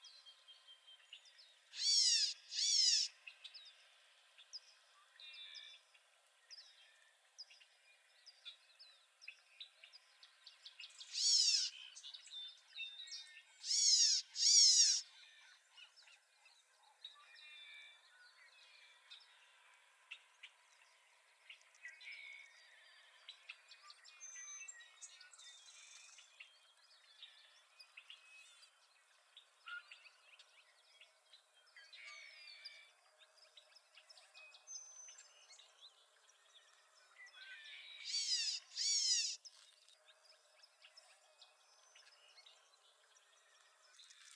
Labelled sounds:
California Gnatcatcher (Polioptila californica)
- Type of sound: call